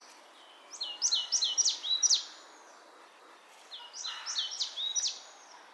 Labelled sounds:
Marsh Tit (Poecile palustris)
- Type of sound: song
- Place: Kluisbergen, Oost-Vlaanderen, Vlaams Gewest, Belgium
- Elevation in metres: 140
- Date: 2015-04-01 10:00